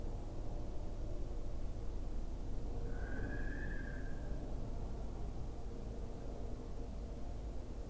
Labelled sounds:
Western Barn Owl (Tyto alba)
- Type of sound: flight call
- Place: Great Britain (near Skelmanthorpe), West Yorkshire, England, United Kingdom
- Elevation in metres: 160
- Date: 2021-03-16 23:17
- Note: Unmodified recording with Tascam DR-05x. Slight echo on recording from adjacent buildings